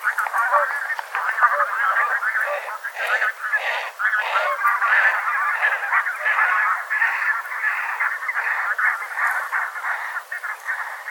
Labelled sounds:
Taiga Bean Goose (Anser fabalis)
- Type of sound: flight call
- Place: Ruotila, Kouvola, Kymenlaakso, Finland
- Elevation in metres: 30
- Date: 2016-05-05 12:45
- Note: Zoom H1